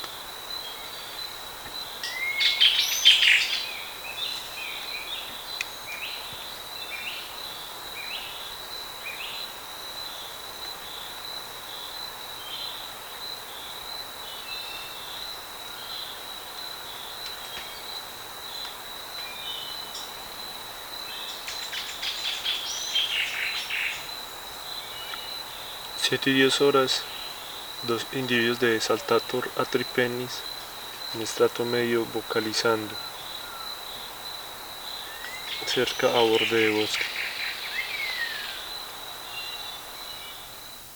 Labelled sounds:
Black-winged Saltator (Saltator atripennis)
- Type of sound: song